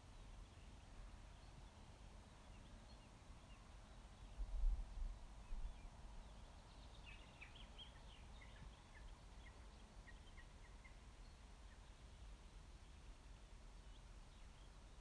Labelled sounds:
European Green Woodpecker (Picus viridis)